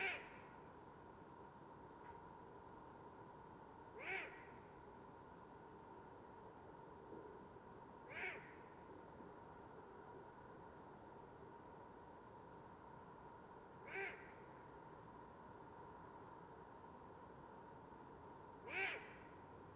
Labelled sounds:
Grey Heron (Ardea cinerea)
- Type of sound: nocturnal flight call